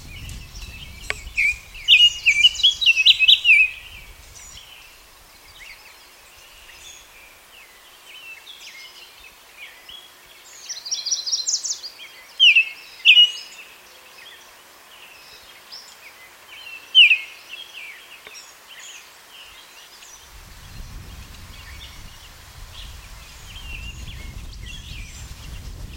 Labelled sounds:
Baltimore Oriole (Icterus galbula)
- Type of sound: song